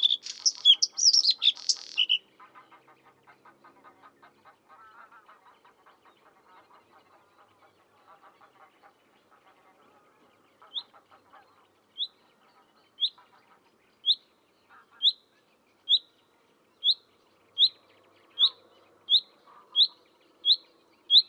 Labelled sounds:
Bluethroat (Luscinia svecica)
- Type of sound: song